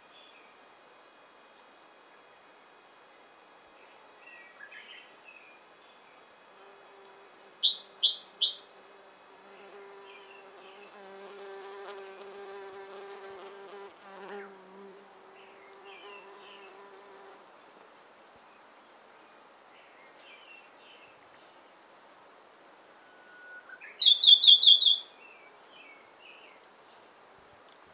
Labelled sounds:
Siberian Blue Robin (Larvivora cyane)
- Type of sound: song